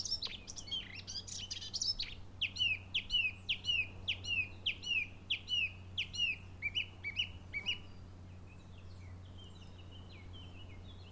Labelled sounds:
Eurasian Blackcap (Sylvia atricapilla)
- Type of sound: song